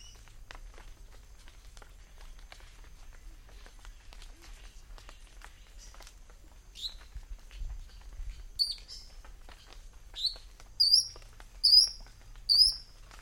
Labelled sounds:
Ochre-lored Flatbill (Tolmomyias flaviventris)